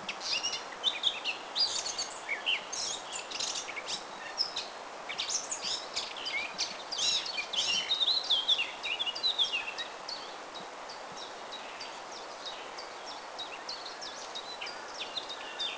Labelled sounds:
Eurasian Blackcap (Sylvia atricapilla)
- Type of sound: song